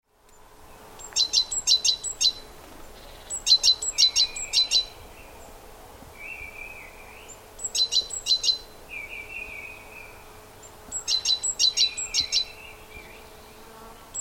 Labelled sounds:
Great Tit (Parus major)
- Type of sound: song
- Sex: male
- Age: adult
- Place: Fraga de Quiroga, Catasós, Lalín, Galicia, Spain
- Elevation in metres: 650
- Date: 2021-03-27 17:30